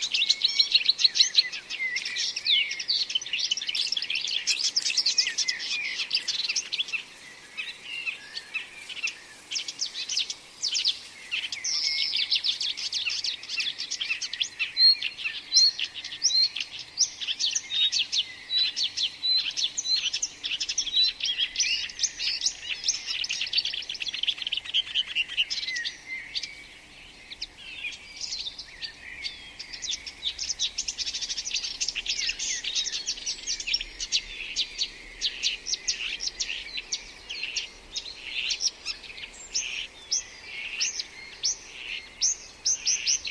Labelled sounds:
Marsh Warbler (Acrocephalus palustris)